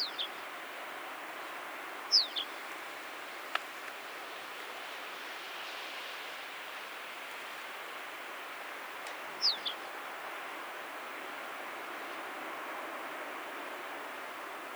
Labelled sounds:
New Zealand Pipit (Anthus novaeseelandiae)
- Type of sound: song